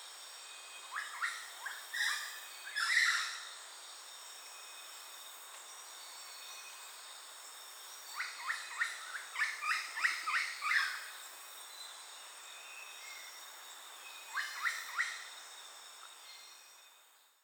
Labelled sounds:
Great Slaty Woodpecker (Mulleripicus pulverulentus)